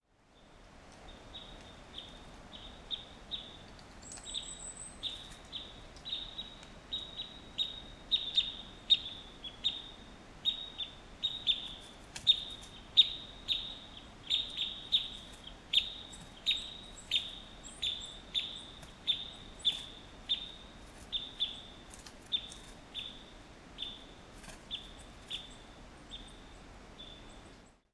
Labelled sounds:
Parrot Crossbill (Loxia pytyopsittacus)
- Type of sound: flight call
- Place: Stor-Bränntjärnmyran, Vindeln Municipality, Västerbottens län, Sweden
- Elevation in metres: 220
- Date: 2021-09-28 13:00